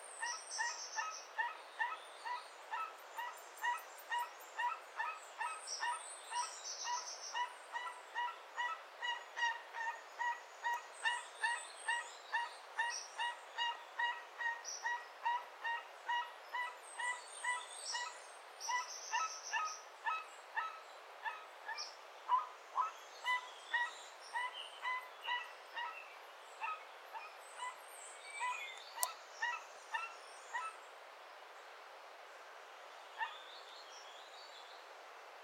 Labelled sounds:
Crested Guan (Penelope purpurascens)
- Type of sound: alarm call
- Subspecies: aequatorialis
- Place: Pichincha: Angel Paz, Ecuador
- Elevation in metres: 1700
- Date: 2023-09-12 06:00